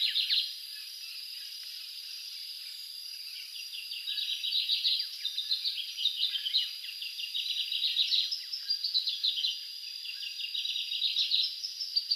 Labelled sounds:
Two-banded Warbler (Myiothlypis bivittata)